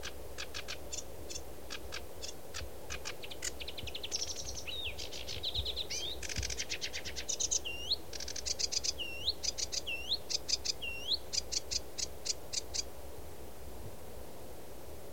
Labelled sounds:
Sedge Warbler (Acrocephalus schoenobaenus)
- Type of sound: song